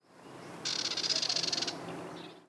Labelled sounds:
Desert Whitethroat (Curruca minula)
- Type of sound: call
- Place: Minab, Hormozgan Province, Iran
- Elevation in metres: 30
- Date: 2019-12-03 12:30